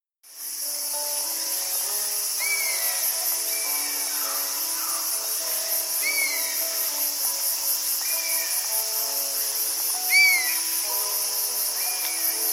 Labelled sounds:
Crested Honey Buzzard (Pernis ptilorhynchus)
- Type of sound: call
- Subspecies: orientalis
- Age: adult
- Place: Morioka Zoological Park ZOOMO, Iwate Prefecture, Japan
- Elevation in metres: 260
- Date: 2021-08-24 13:53
- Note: Extracted from a video obtained by a zoo staff. Wild individual soaring and calling above the zoo. Two individuals were calling each other and one of them was captured by the video. Continuation of XC675435